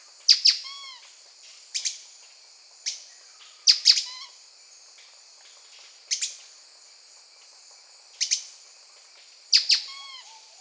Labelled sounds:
Elegant Woodcreeper (Xiphorhynchus elegans)
- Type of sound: call
- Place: Reserva Natural Palmarí, Rio Javarí, AM, Brazil
- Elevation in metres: 80
- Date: 2018-08-25 08:30
- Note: part of a small mixed flock